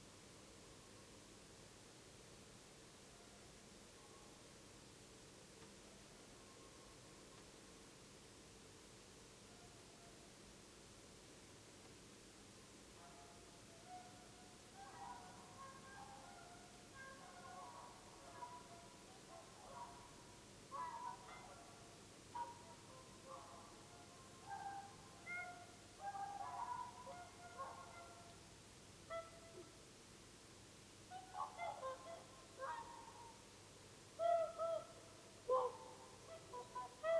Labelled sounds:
Whooper Swan (Cygnus cygnus)
- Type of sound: call, flight call, nocturnal flight call
- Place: Great Britain (near Scopwick), Lincolnshire, England, United Kingdom
- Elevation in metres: 20
- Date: 2022-04-11 01:55
- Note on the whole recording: Recorder runs all night in garden in rural Lincolnshire. Small flock on migration